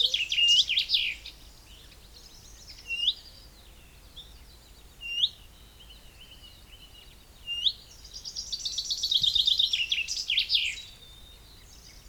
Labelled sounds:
Willow Warbler (Phylloscopus trochilus)
- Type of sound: call